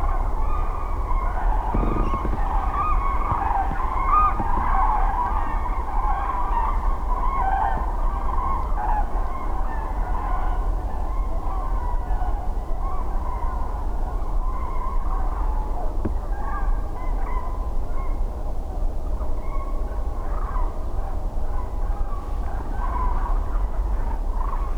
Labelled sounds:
Common Crane (Grus grus)
- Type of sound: flight call